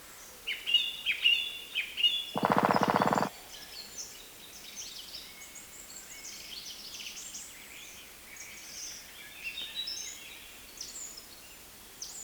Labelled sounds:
Eurasian Three-toed Woodpecker (Picoides tridactylus)
- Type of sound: drumming
- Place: Grande-Rivière Château, Jura, Bourgogne-Franche-Comté, France
- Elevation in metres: 1100
- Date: 2021-03-31 07:30